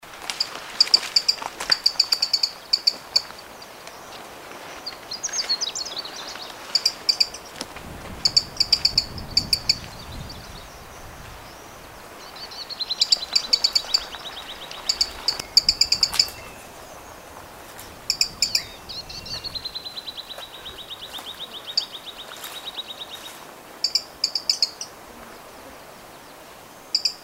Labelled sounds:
Subdesert Brush Warbler (Nesillas lantzii)
- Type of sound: call
- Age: juvenile
- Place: Parc Mosa, Ifaty, Toliara, Madagascar
- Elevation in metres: 20
- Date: 2013-11-13 08:30